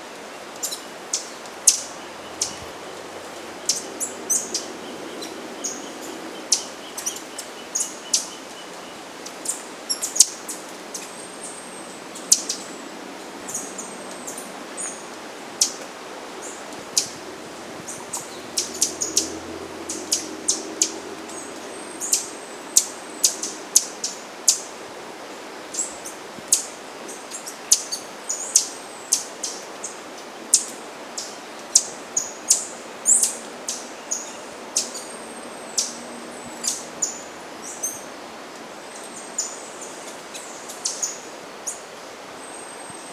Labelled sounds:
Paradise Tanager (Tangara chilensis)
- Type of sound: call